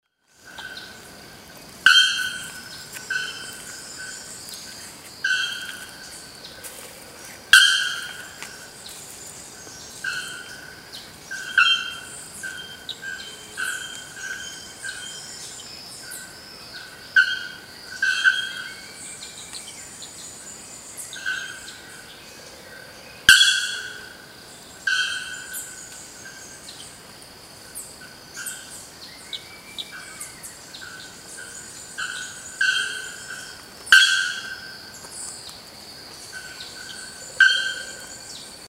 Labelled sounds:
Bare-throated Bellbird (Procnias nudicollis)
- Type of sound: song
- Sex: male
- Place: Caraguatatuba, São Paulo, Brazil
- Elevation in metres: 40
- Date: 2012-08-29 07:15